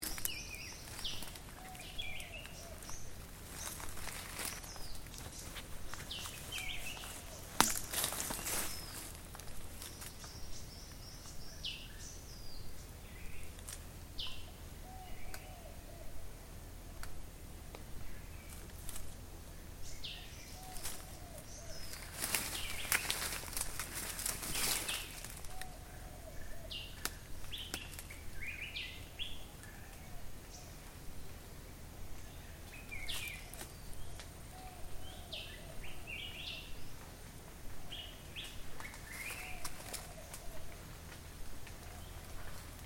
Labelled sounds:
Black-headed Bulbul (Brachypodius melanocephalos)
- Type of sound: song
- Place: Protection forest, second point count on forest interior, Laos university demostration forest, Vientiane Prefecture, Laos
- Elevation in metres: 360
- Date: 2018-11-08 08:00